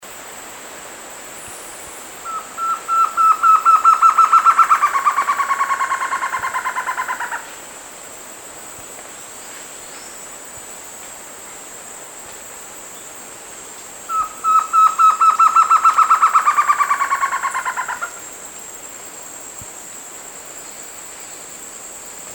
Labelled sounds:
White-tailed Trogon (Trogon chionurus)
- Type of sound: Song
- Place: Rio Silanche, Pedro Vicente Maldonado, Pichincha, Ecuador
- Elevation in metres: 450
- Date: 2009-06-01 15:30